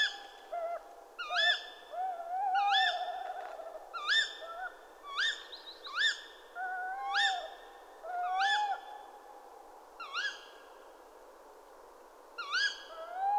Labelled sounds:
Tawny Owl (Strix aluco)